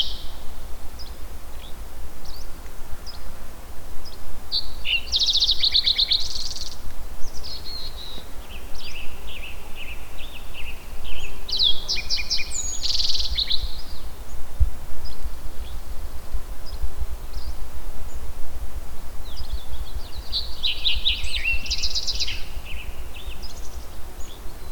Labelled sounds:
Green-tailed Towhee (Pipilo chlorurus)
- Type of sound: song